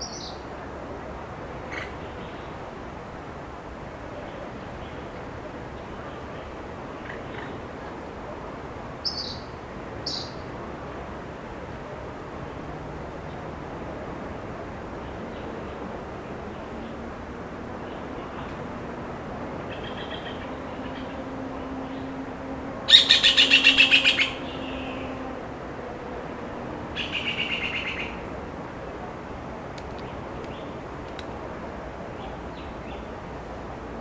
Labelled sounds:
Hispaniolan Woodpecker (Melanerpes striatus)
- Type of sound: call, song
- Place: Puerto Plata, Dominican Republic
- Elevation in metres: 60
- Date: 2015-01-25 10:30